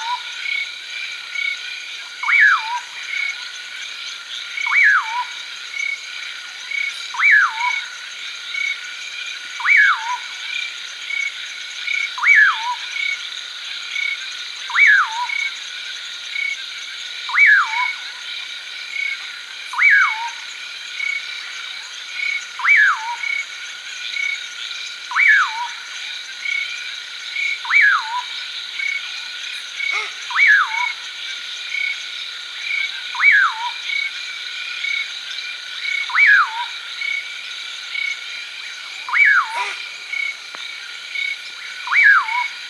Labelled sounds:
Pauraque (Nyctidromus albicollis)
- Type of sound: song